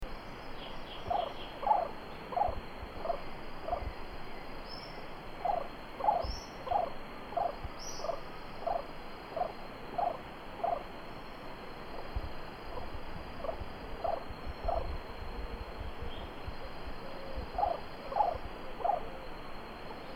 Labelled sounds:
Scaled Dove (Columbina squammata)
- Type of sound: call
- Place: Selvíria, Selvíria, Mato Grosso do Sul, Brazil
- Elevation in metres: 360
- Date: 2012-07-01 06:30
- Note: FNJV 29387 - Casa da Floresta